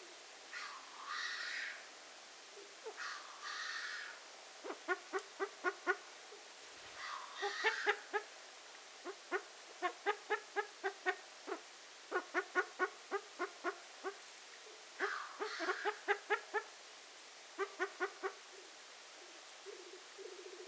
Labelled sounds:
Black Grouse (Lyrurus tetrix)